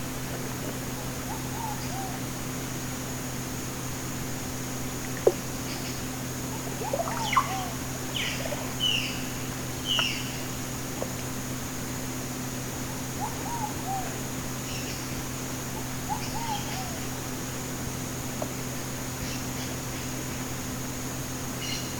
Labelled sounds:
Ruddy Pigeon (Patagioenas subvinacea)
- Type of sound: song
- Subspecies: ogilviegranti
- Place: La Selva Lodge, Sucumbios/Napo, Ecuador
- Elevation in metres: 230
- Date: 1991-02-11